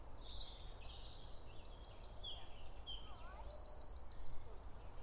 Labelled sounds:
Eurasian Wren (Troglodytes troglodytes)
- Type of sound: song
- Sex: male
- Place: Offham, Kent, England, United Kingdom
- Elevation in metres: 90
- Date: 2020-05-09 08:00